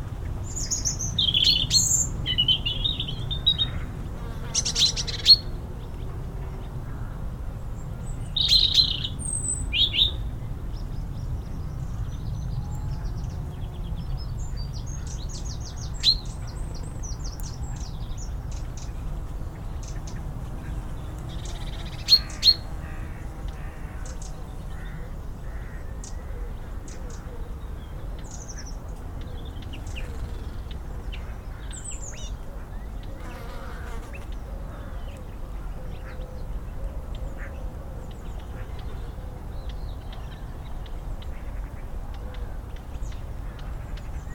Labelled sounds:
European Robin (Erithacus rubecula)